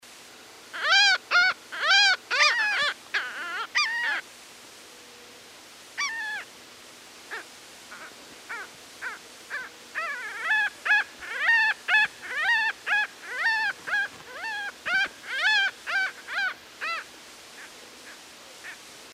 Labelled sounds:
Large-billed Tern (Phaetusa simplex)
- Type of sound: call, song
- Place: Rio Araguaia, Parque Estadual do Cantão, Pium, Tocantins, Brazil
- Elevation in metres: 160
- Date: 1999-09-20 17:35
- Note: DCB 279-1